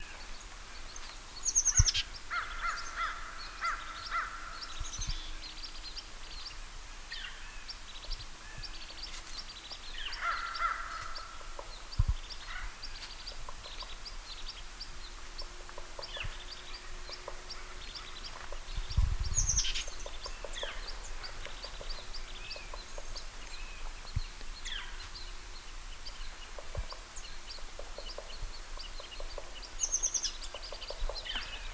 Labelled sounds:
Oak Titmouse (Baeolophus inornatus)
- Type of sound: call
- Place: Mount Laguna, CA, United States
- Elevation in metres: 1400
- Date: 2007-02-21 08:10
- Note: ID certainty 100%. (Archiv. tape 501 side A track 71 seq. A)